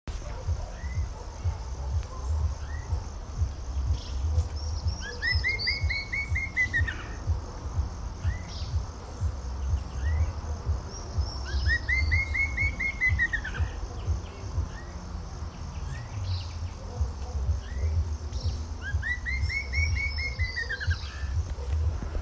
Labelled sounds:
Spot-breasted Antvireo (Dysithamnus stictothorax)
- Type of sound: alarm call, song
- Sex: male
- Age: adult
- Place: Blumenau, Blumenau, Santa Catarina, Brazil
- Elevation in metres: 220
- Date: 2021-07-24 15:30
- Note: Observação: Mata de Chusquea bambusoides. Respondeu bem ao playback, mesmo fora da época de reprodução. Vieram em trio, dois machos e uma fêmea. Altura em relação ao solo: 1 metro Altura em relação à altura do dossel: Vegetação arbustiva Distância do microfone: 1,5 metro e meio